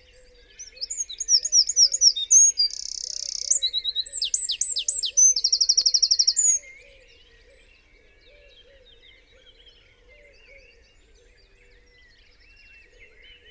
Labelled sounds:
Eurasian Wren (Troglodytes troglodytes)
- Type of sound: song